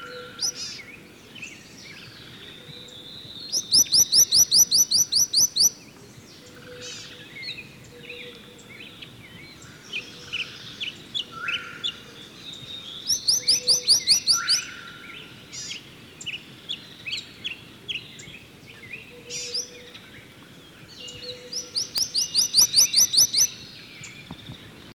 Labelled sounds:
White-browed Gnatcatcher (Polioptila bilineata)